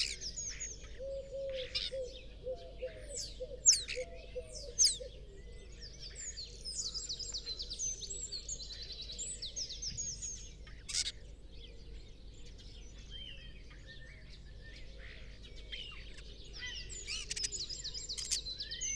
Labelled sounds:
Common Starling (Sturnus vulgaris)
- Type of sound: call